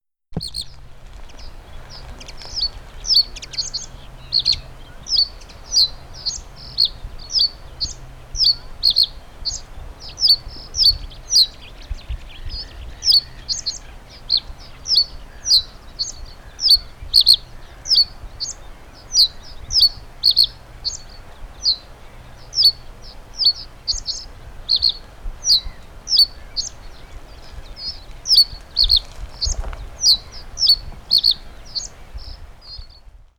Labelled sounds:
Common Reed Bunting (Emberiza schoeniclus)
- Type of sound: song
- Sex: male
- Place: Minsmere RSPB, Suffolk, United Kingdom
- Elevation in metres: 0
- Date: 2017-05-18 08:30